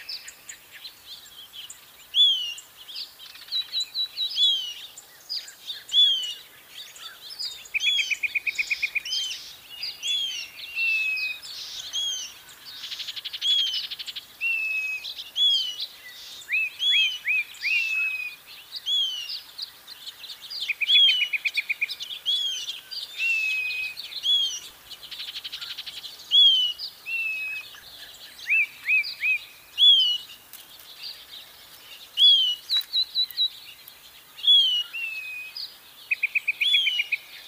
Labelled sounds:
Say's Phoebe (Sayornis saya)